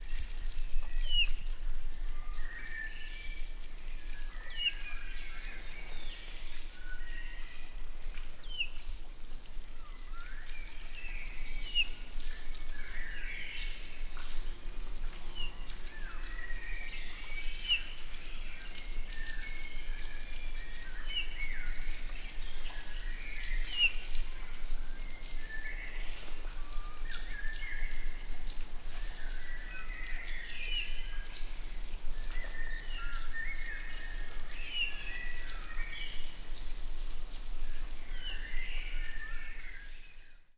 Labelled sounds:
Common Chaffinch (Fringilla coelebs)
- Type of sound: call
- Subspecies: palmae
- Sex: male
- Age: adult
- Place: Cubo la Galga B (near Llano Molino), Santa Cruz de Tenerife, Canarias, Spain
- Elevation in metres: 340
- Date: 2022-04-20 15:00
- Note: Bird perched on the ground and chirping. Habitat: laurel forest